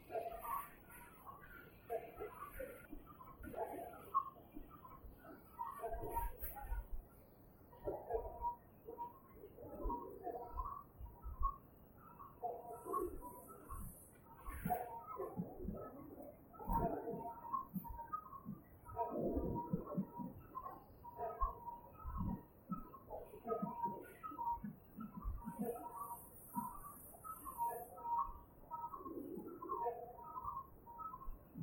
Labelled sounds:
Great Hornbill (Buceros bicornis)
- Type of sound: call
- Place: (Phnom Aoral) ឃុំ ត្រពាំងជោ, ស្រុកឱរ៉ាល់, ខេត្តកំពង់ស្ពឺ, Cambodia
- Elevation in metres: 1700
- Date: 2015-02-15 10:30